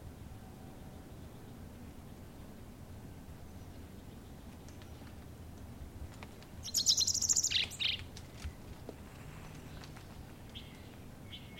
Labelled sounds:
Rufous-crowned Sparrow (Aimophila ruficeps)
- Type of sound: song